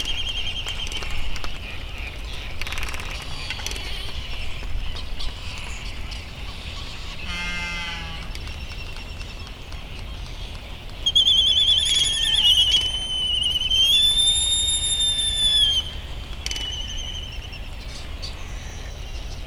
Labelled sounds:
Laysan Albatross (Phoebastria immutabilis)